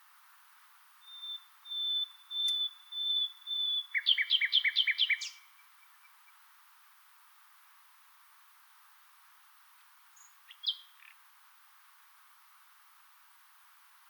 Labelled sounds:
Common Nightingale (Luscinia megarhynchos)
- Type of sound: song